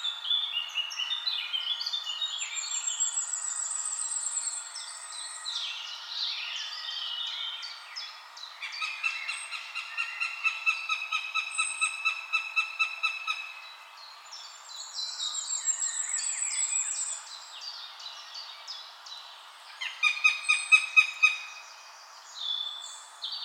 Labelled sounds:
Northern Goshawk (Accipiter gentilis)
- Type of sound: call